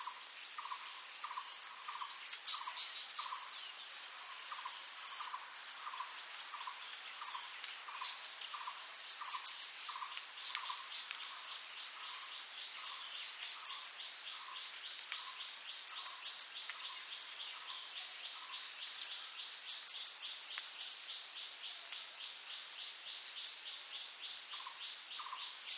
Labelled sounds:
Plain Flowerpecker (Dicaeum minullum)
- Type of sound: song
- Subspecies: olivaceum
- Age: adult
- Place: 西双版纳热带植物园绿石林, Xishuangbanna Dai Autonomous Prefecture, Yunnan, China
- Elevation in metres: 650
- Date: 2024-02-05 09:22
- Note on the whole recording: bird singing at top branches excitedly. this recording is mistakenly taken at the lowest quality of intake of my recorder, and so are most of my Yunnan recordings during the trip. therefore though the bird sings loud and clear, B